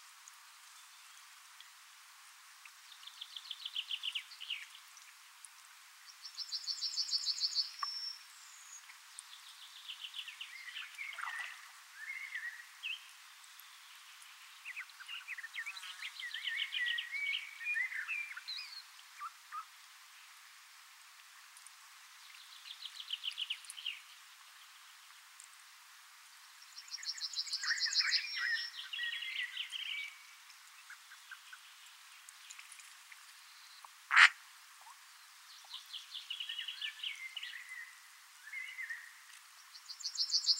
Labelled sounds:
Yellowhammer (Emberiza citrinella)
- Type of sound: song